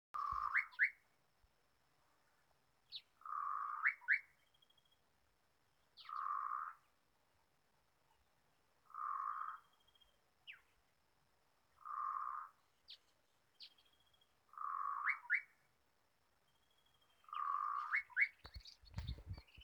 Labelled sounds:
Slate-colored Boubou (Laniarius funebris)
- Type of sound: duet
- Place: tawi conservancy, amboseli, Kenya
- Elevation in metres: 1200
- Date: 2017-06-04 09:32
- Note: two birds seen moving under bushes